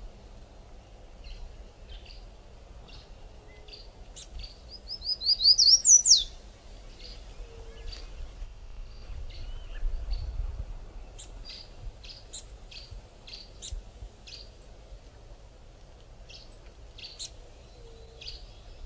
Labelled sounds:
Golden-crowned Warbler (Basileuterus culicivorus)